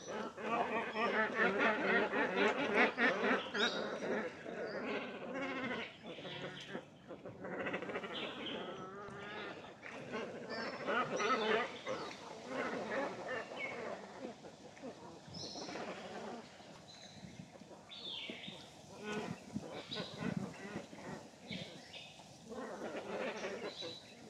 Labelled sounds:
Great Cormorant (Phalacrocorax carbo)
- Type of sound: call